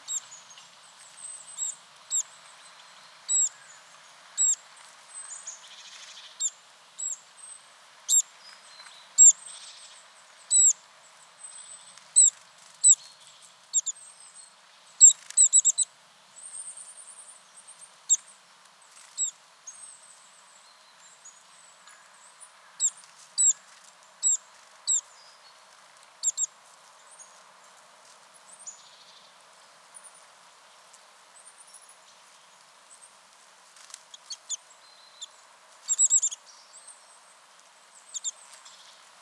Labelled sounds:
European Crested Tit (Lophophanes cristatus)
- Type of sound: begging call